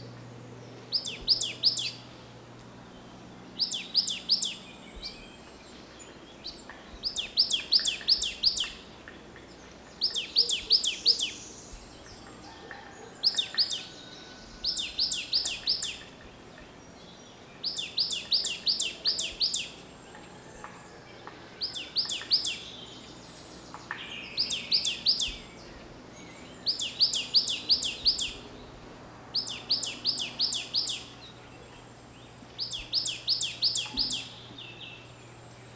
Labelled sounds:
Coal Tit (Periparus ater)
- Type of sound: song